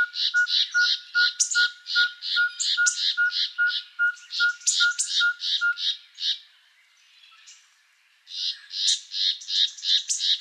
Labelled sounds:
Colima Pygmy Owl (Glaucidium palmarum)
- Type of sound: song